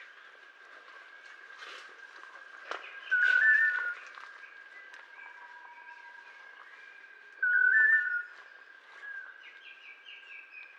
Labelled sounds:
Long-tailed Manakin (Chiroxiphia linearis)
- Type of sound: call